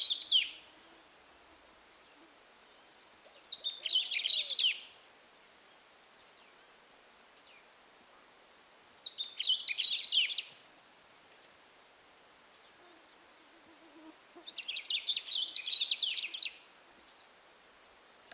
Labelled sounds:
Black-throated Saltator (Saltatricula atricollis)
- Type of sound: song